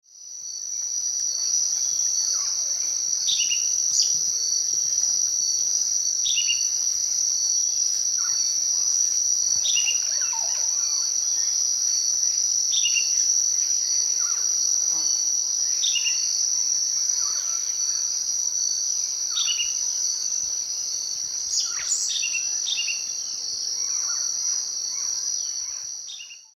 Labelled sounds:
Yellow-throated Euphonia (Euphonia hirundinacea)
- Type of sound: call
- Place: Rio Atoyak, Mexico
- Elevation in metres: 700
- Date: 2016-03-01 17:45